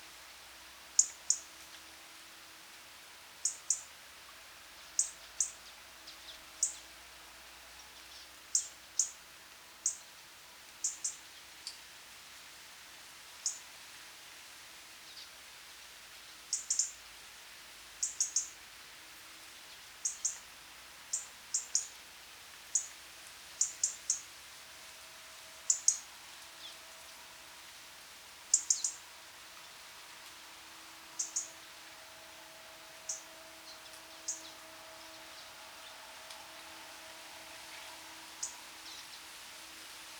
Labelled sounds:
European Robin (Erithacus rubecula)
- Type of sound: call
- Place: Santiago (near Tavira), Tavira, Faro, Portugal
- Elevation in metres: 10
- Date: 2019-10-02 10:59